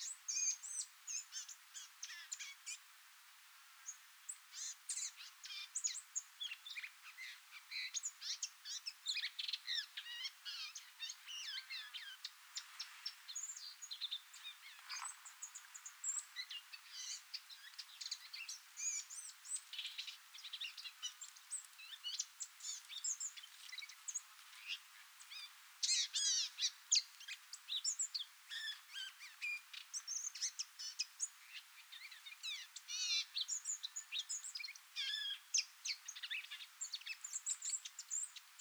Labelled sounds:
Blue-grey Gnatcatcher (Polioptila caerulea)